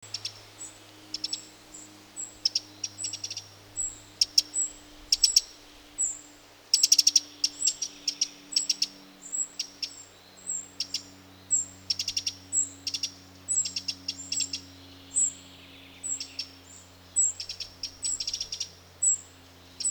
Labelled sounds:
Eurasian Wren (Troglodytes troglodytes)
- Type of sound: alarm call, begging call
- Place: Voulaines-les-Templiers, Côte-d'Or, Burgandy, France
- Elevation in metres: 280
- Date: 1993-05-30 09:30